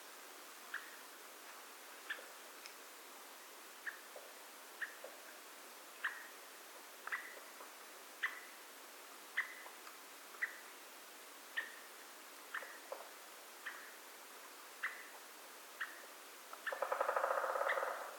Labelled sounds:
White-backed Woodpecker (Dendrocopos leucotos)
- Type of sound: call, drumming
- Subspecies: leucotos
- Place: Bieszczady Mts., Gmina Lutowiska (near Zatwarnica), Powiat bieszczadzki, Podkarpackie, Poland
- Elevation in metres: 500
- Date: 2020-03-09 16:20